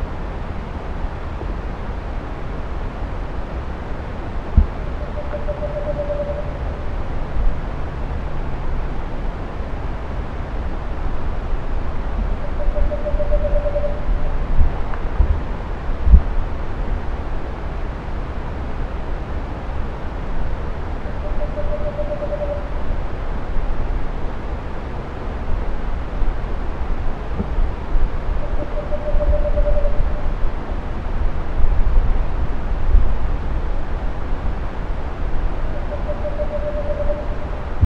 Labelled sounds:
Western Screech Owl (Megascops kennicottii)
- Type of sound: song